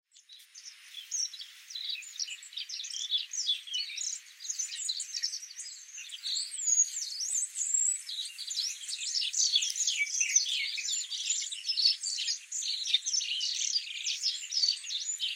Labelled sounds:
Black-faced Bunting (Emberiza spodocephala)
- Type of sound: song
- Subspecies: spodocephala
- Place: Cape Nanhui, China
- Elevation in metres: 0
- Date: 2020-04-26 16:30